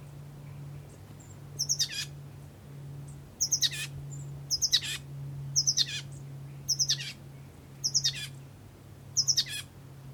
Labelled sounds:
Oak Titmouse (Baeolophus inornatus)
- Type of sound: song